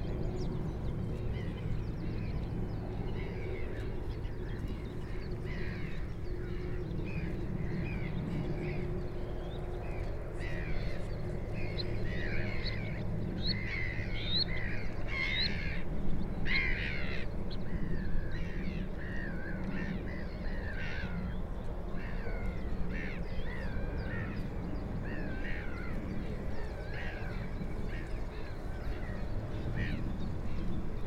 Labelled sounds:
Black-necked Grebe (Podiceps nigricollis)
- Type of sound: song